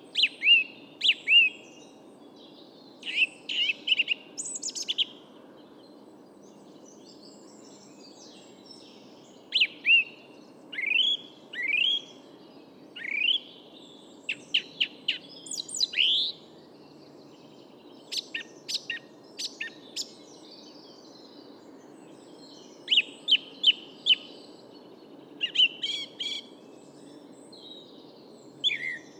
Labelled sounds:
Song Thrush (Turdus philomelos)
- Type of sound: song